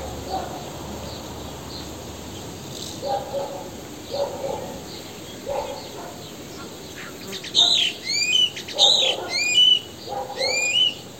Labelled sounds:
Spotless Starling (Sturnus unicolor)